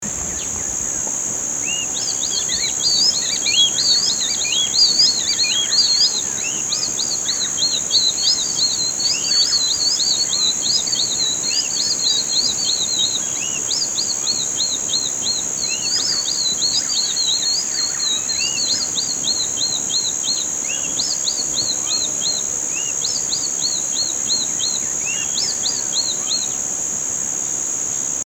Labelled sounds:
Tropical Gnatcatcher (Polioptila plumbea)
- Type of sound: song
- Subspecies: plumbea
- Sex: female, male
- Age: adult
- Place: Paragominas, State of Pará, Brazil
- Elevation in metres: 60
- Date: 2021-03-28 06:30